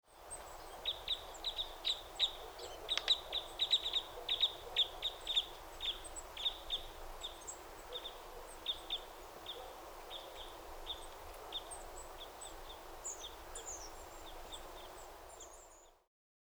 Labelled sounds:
Red Crossbill (Loxia curvirostra)
- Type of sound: flight call
- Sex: female, male
- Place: Gmina Lipowiec Kościelny, mławski, mazowieckie, Poland
- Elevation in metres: 170
- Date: 2017-01-30 11:00
- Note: A couple of birds